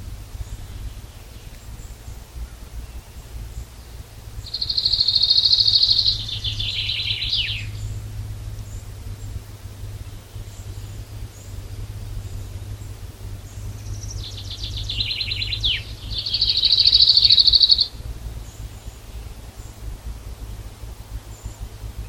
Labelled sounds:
Cirl Bunting (Emberiza cirlus)
- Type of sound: song